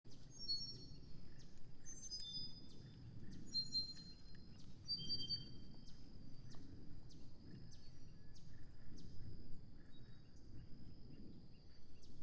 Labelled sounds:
Andean Solitaire (Myadestes ralloides)
- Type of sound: song
- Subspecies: ralloides
- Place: Sacramento, on road La Paz - Coroico (La Paz), Bolivia
- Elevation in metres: 2200
- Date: 2016-09-16 17:00